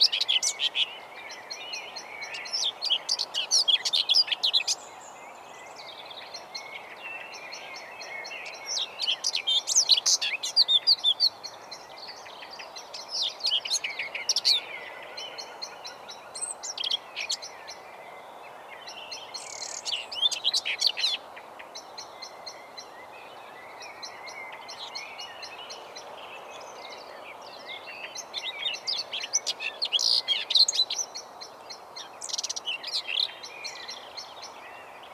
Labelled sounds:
Common Whitethroat (Curruca communis)